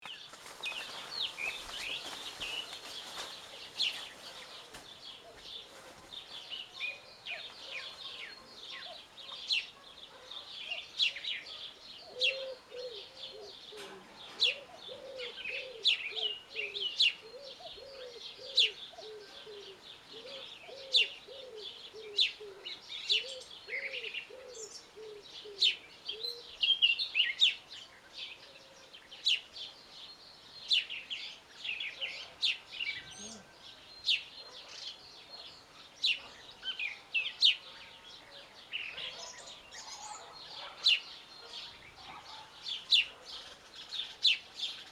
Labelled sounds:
Song Thrush (Turdus philomelos)
- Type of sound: song
- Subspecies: philomelos
- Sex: male
- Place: Toky, Pidvolochys'kyi district, Ternopil's'ka oblast, Ukraine
- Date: 2019-05-21 19:47